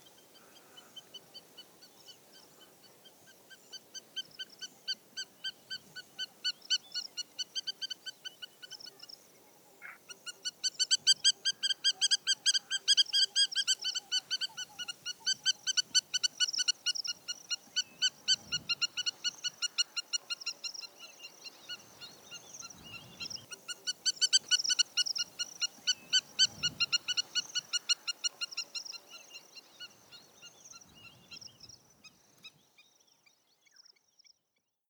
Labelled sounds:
Spur-winged Lapwing (Vanellus spinosus)
- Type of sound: call